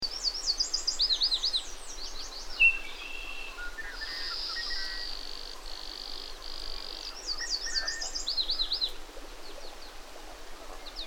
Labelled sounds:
Baltimore Oriole (Icterus galbula)
- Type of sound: call
- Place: 3 km south of Fishing Lake, SK, Canada
- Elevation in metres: 3
- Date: 2013-06-04 10:44